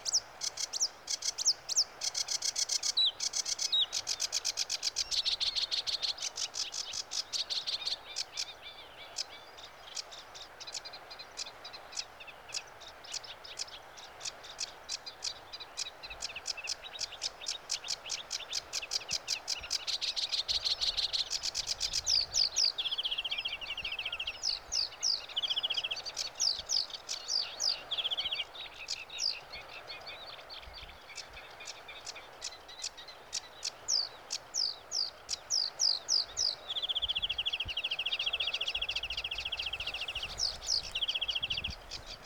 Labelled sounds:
Sedge Warbler (Acrocephalus schoenobaenus)
- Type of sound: song